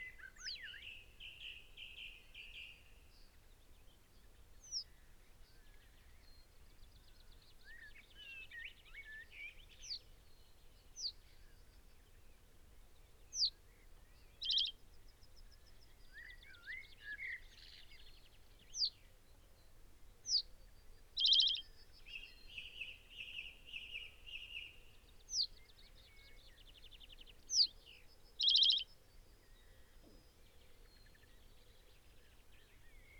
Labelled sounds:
Common Reed Bunting (Emberiza schoeniclus)
- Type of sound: song